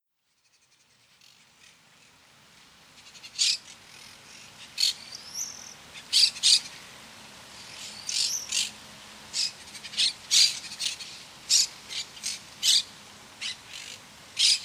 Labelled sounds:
Monk Parakeet (Myiopsitta monachus)
- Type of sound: call
- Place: Parque Genovés, Cadíz, Andalucía, Spain
- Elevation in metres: 0
- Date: 2009-10-02 11:30
- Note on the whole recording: Such a noisy species! It was no more than 10 birds!